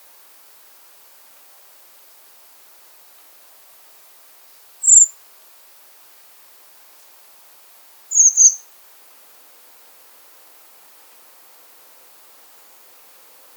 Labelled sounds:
Common Blackbird (Turdus merula)
- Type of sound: flight call, nocturnal flight call
- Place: Arnhem, Arnhem, Gelderland, Netherlands
- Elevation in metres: 10
- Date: 2019-10-17 22:57